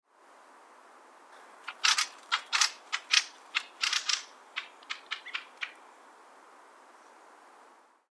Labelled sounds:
Fieldfare (Turdus pilaris)
- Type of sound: call
- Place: Abisko National Park, Kiruna, Norrbottens län, Sweden
- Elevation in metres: 380
- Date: 2020-09-30